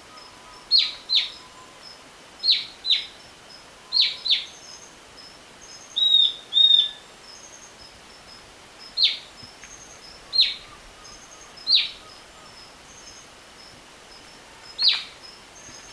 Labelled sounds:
Dot-winged Antwren (Microrhopias quixensis)